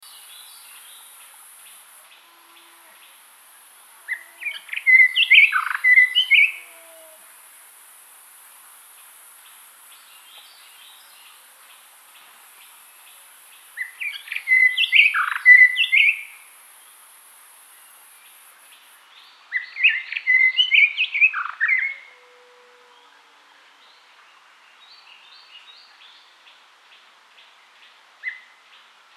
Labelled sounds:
Chorister Robin-Chat (Cossypha dichroa)
- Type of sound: song
- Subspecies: mimica
- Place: Kologha Forest, Amahlathi Local Municipality, Amatole, Eastern Cape, South Africa
- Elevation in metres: 900
- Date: 2019-11-14 05:52